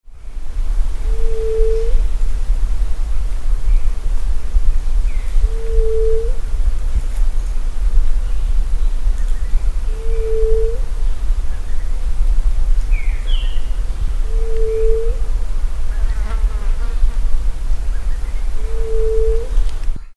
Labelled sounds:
Pallid Dove (Leptotila pallida)
- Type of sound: song
- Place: Los Naranjos, Tumbes, Peru
- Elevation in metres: 800
- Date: 2010-12-10 11:40
- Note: Not seen well